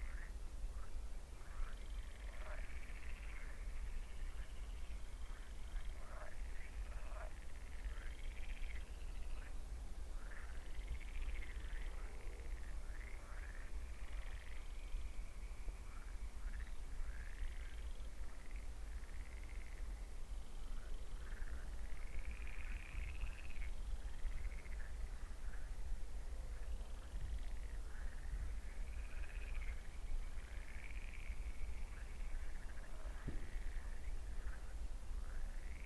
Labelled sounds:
Baillon's Crake (Zapornia pusilla)